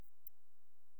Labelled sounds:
Albarracin Mountain Bush-cricket (Antaxius kraussii)
- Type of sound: calling song
- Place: Andalusia, Arroyo de Zumeta, W Santiago de la Espada, PN de Sierras de Cazorla Segura y las Villas, Spain
- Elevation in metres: 1421
- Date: 2017-07-14 02:17